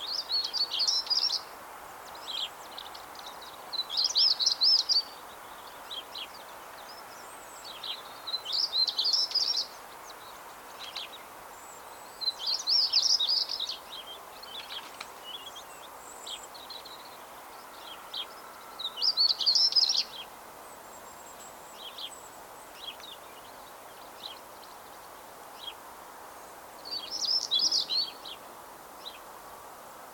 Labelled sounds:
European Stonechat (Saxicola rubicola)
- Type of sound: song